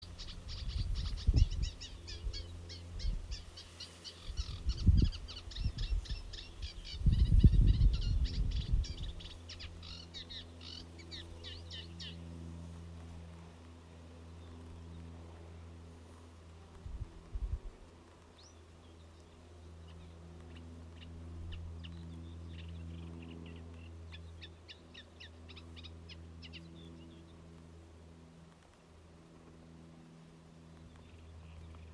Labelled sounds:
Eurasian Reed Warbler (Acrocephalus scirpaceus)
- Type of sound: song
- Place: Strängnäs Municipality, Södermanlands län, Sweden
- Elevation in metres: 10
- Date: 2019-07-13 16:28